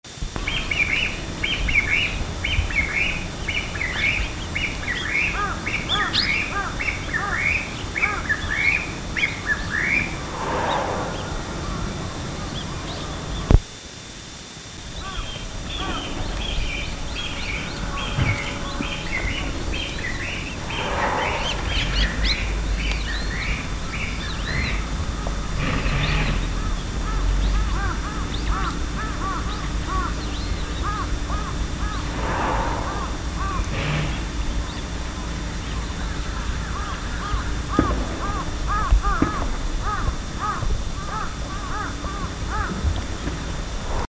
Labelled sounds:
Chinese Bamboo Partridge (Bambusicola thoracicus)
- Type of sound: call
- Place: Tokyo, Honshu, Japan
- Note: birds calling